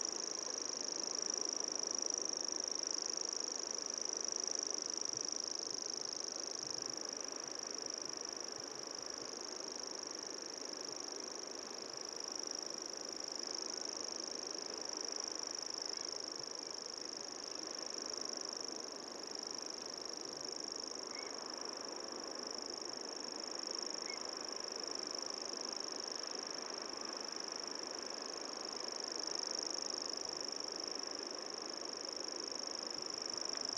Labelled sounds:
Common Grasshopper Warbler (Locustella naevia)
- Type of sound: song